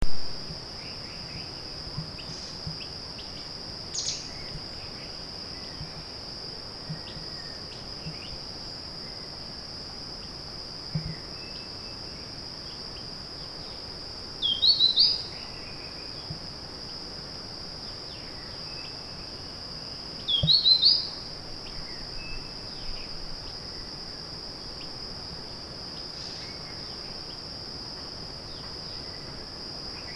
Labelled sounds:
Grey-headed Canary-flycatcher (Culicicapa ceylonensis)
- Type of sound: call, song
- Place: Falam (near Rihkhawdar), Falam, Chin State, Myanmar
- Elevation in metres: 1000
- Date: 2018-01-25 10:30